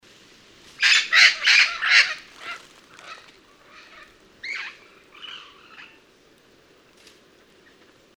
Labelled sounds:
Lilac-crowned Amazon (Amazona finschi)
- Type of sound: call
- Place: REMM-- El Chalate Grande, Sonora, MX, Mexico
- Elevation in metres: 600
- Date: 2016-03-21 13:00